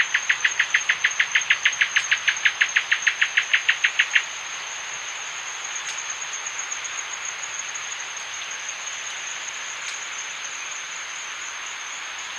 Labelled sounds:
Serra Antwren (Formicivora serrana)
- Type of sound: song